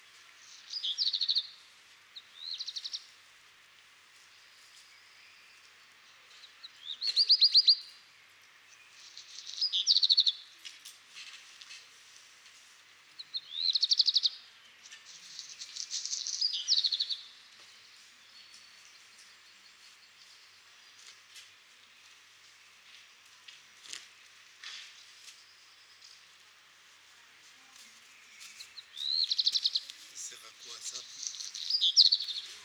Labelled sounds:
Black Redstart (Phoenicurus ochruros)
- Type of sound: song
- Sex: male
- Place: Arrondissement de Prades (near Villefranche-de-Conflent), Pyrénées-Orientales, Occitanie, France
- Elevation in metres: 440
- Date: 2021-03-27 14:23